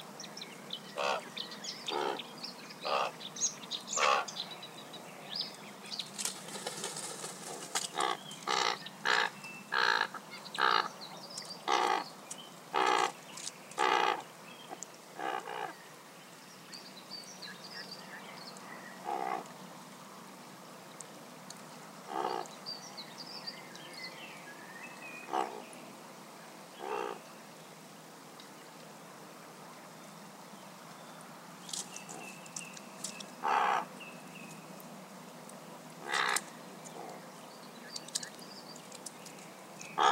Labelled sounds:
Northern Raven (Corvus corax)
- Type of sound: call